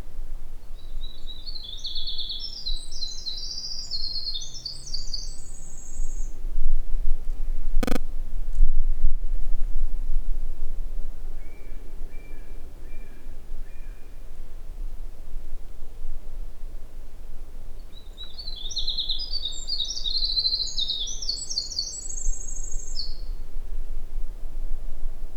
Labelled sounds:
Winter Wren (Troglodytes hiemalis)
- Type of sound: song